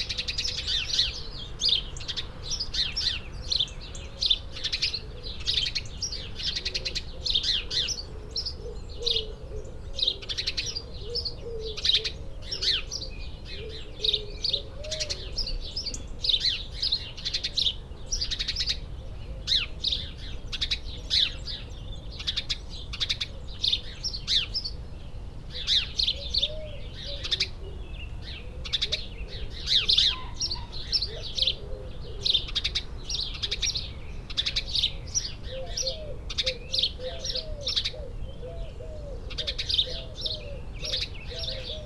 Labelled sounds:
House Sparrow (Passer domesticus)
- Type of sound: call